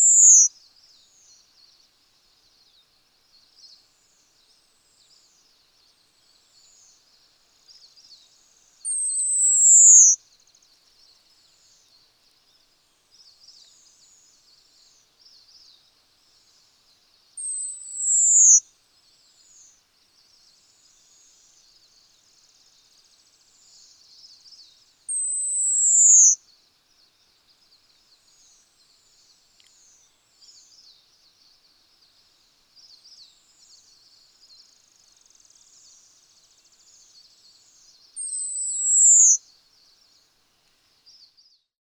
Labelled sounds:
Hume's Leaf Warbler (Phylloscopus humei)
- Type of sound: song